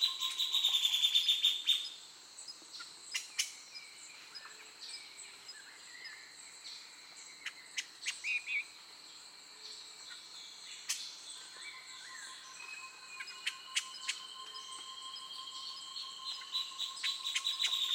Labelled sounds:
Lesser Woodcreeper (Xiphorhynchus fuscus)